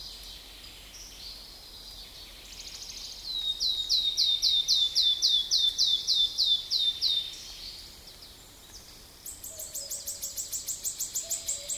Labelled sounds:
Wood Warbler (Phylloscopus sibilatrix)
- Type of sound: song